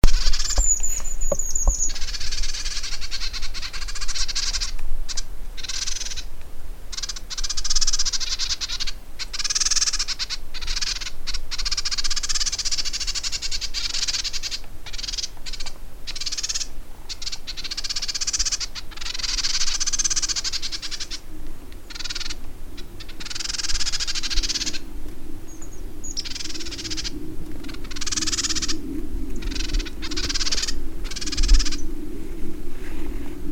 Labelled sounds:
Bridled Titmouse (Baeolophus wollweberi)
- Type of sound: call
- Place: FR 42, Upper Cave Creek Canyon, Cochise County, Arizona, United States
- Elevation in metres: 1800
- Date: 2014-01-01 08:50
- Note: Demanding scolds from a pair of birds moving through lower areas of understory. Habitat is Madrean oak/pine/juniper canyon woodlands